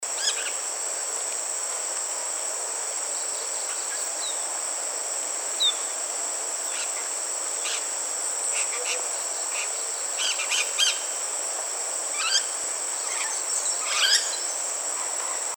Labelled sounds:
Ornate Lorikeet (Saudareos ornatus)
- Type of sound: call, flight call
- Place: Toraut, Sulawesi, Indonesia
- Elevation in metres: 240
- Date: 2014-08-19 12:40
- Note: Calls perched and in flight near end of track